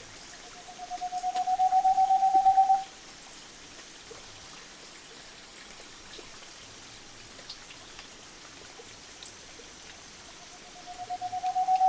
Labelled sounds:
Moustached Antpitta (Grallaria alleni)
- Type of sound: song